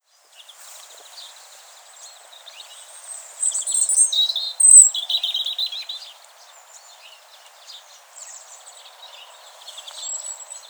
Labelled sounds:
European Robin (Erithacus rubecula)
- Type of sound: song
- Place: Lurga, Mayo, County Mayo, Ireland
- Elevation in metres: 130
- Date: 2023-03-12 12:54